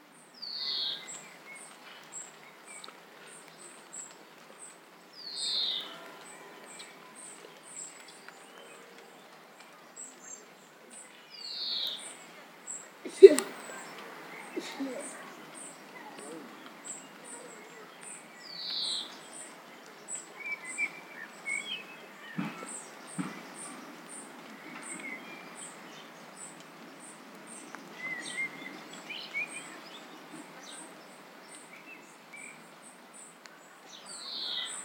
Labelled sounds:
Spotted Flycatcher (Muscicapa striata)
- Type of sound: call
- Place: Bobingen / Schwettinger -in Bayern, Germany
- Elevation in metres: 516
- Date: 2019-07-11